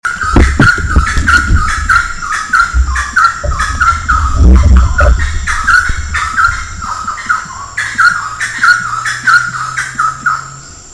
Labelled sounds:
Brown Wood Rail (Aramides wolfi)
- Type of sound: song
- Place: Humedal del Yalare, Esmeraldas, Ecuador
- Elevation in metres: 50
- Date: 2008-06-04 7:45